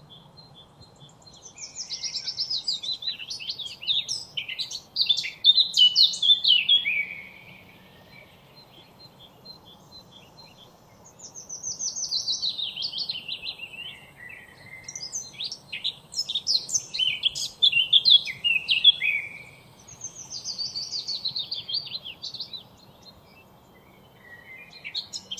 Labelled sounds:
Eurasian Blackcap (Sylvia atricapilla)
- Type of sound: song